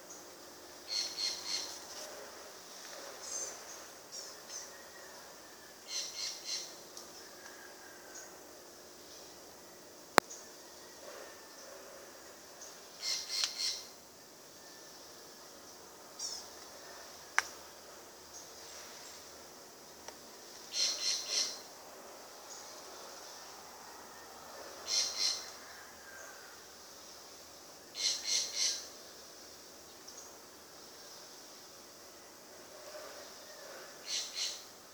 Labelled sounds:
Green Jay (Cyanocorax luxuosus)
- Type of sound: call